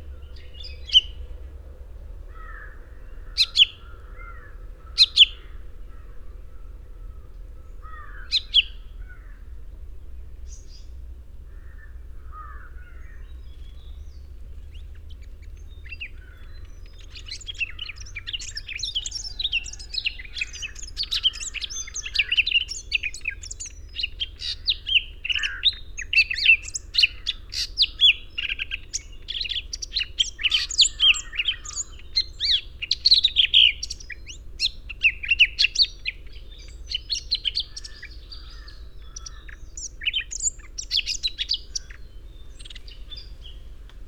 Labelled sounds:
Golden-fronted Leafbird (Chloropsis aurifrons)
- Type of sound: call